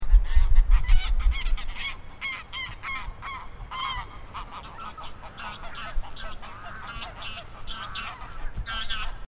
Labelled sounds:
Greylag Goose (Anser anser)
- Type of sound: flight call
- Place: Great Britain (near Caldecott), Leicestershire, England, United Kingdom
- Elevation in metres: 70
- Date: 2020-12-14 14:00
- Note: Calls from small flock